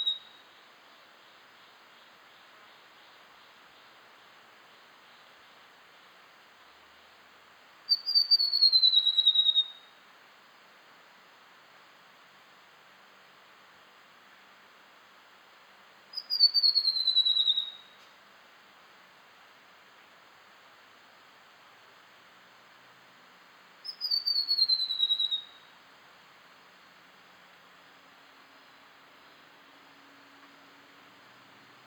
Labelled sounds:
Grey-throated Babbler (Stachyris nigriceps)
- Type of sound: song